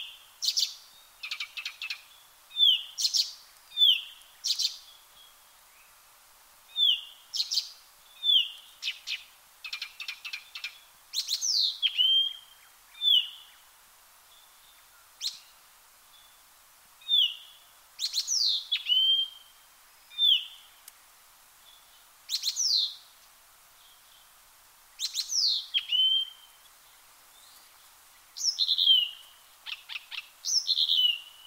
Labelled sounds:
Blyth's Reed Warbler (Acrocephalus dumetorum)